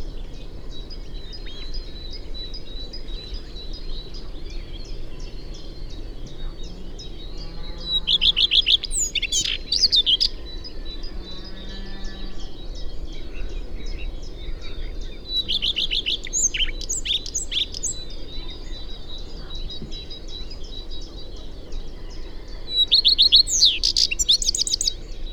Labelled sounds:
Common Redstart (Phoenicurus phoenicurus)
- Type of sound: song